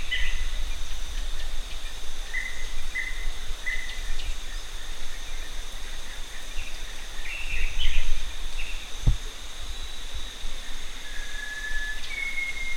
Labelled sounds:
Eastern Bearded Greenbul (Criniger chloronotus)
- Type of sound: call